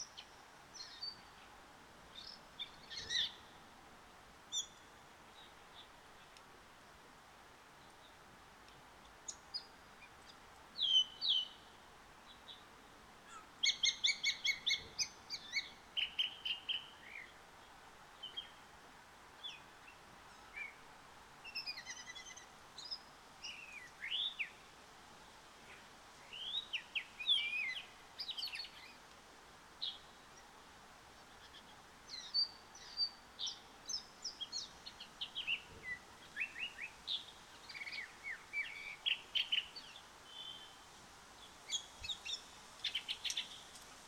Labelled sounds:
Chinese Blackbird (Turdus mandarinus)
- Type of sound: song